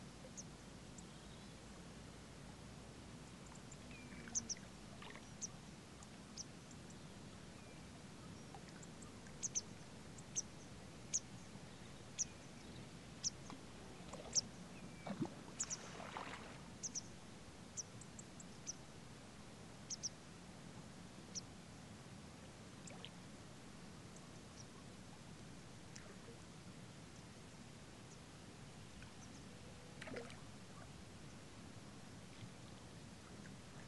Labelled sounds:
Grey Wagtail (Motacilla cinerea)
- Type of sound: flight call